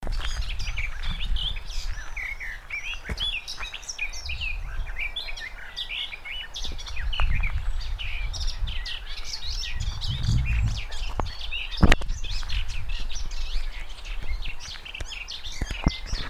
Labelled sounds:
Garden Warbler (Sylvia borin)
- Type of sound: song
- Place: Rottenschwil, Muri, Aargau, Switzerland
- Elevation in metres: 380
- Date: 2015-05-30 09:00